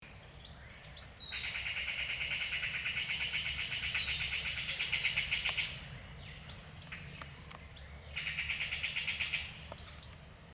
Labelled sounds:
Ringed Kingfisher (Megaceryle torquata)
- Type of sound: call
- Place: Parque Ecológico San Lorenzo, Santa Ana, Santa Ana., El Salvador
- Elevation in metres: 600
- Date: 2014-12-27 17:30